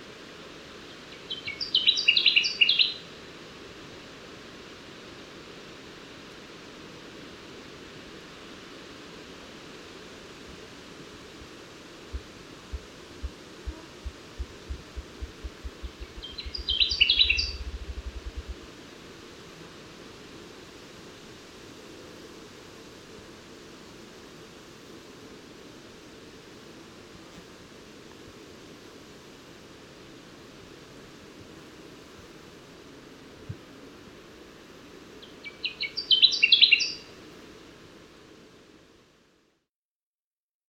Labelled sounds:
Connecticut Warbler (Oporornis agilis)
- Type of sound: song